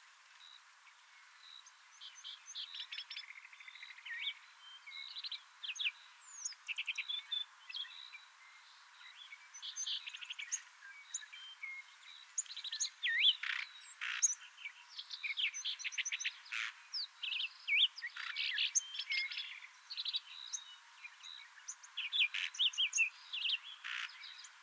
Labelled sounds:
Lark Sparrow (Chondestes grammacus)
- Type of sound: song